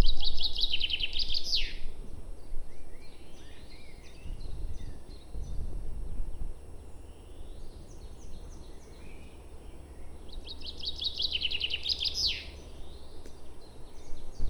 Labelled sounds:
Common Chaffinch (Fringilla coelebs)
- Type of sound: song